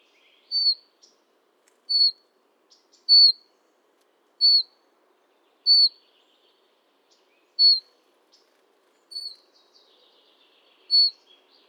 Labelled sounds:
Common Chiffchaff (Phylloscopus collybita)
- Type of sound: call
- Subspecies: tristis
- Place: River Inya, nr Koltsova, Novosibirsk, Russian Federation
- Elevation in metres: 100
- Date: 2008-06-27 07:30
- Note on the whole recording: Mixed woodland with moderate understorey. Normalised, 8dB NR, 12dB HP 1kHz